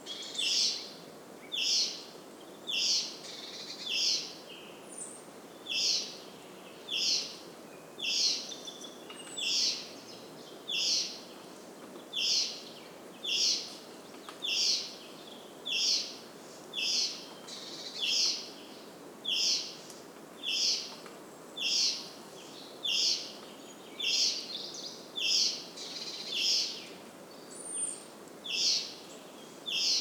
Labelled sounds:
Common Chaffinch (Fringilla coelebs)
- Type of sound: call